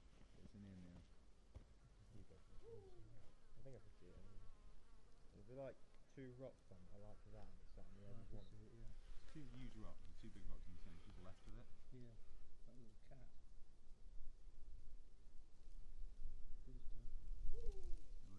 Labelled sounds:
Pharaoh Eagle-Owl (Bubo ascalaphus)
- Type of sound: song